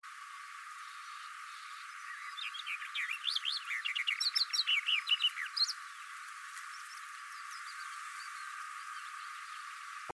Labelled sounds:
Barred Warbler (Curruca nisoria)
- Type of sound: song
- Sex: male
- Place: Novocheboksarsk, gorod Novocheboksarsk, Chuvash Republic, Russian Federation
- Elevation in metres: 60
- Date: 2014-05-27 10:00